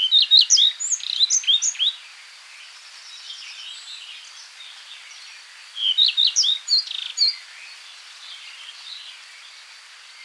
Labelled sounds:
Common Redstart (Phoenicurus phoenicurus)
- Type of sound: song